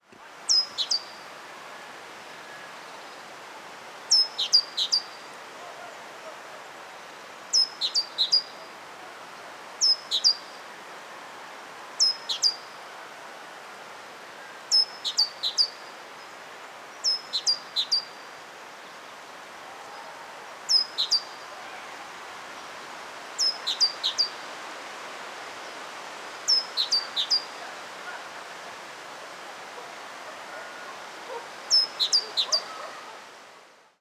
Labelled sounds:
Great Tit (Parus major)
- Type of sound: alarm call
- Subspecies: excelsus
- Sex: female
- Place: Centre de Camping, Ain Soltane, Ghardimaou, Gouvernorat de Jendouba, Tunisia
- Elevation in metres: 750
- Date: 2016-02-23 11:30